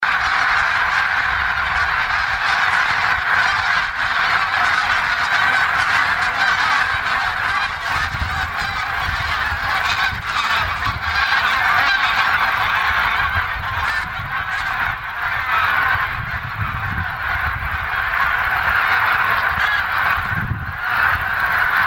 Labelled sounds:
Greater White-fronted Goose (Anser albifrons)
- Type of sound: call
- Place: Hongseong-gun, Chungcheongnam-do, South Korea
- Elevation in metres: 0
- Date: 2014-10-19 13:30
- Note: group of 10,000 GWFG/TUGO flushing from rice field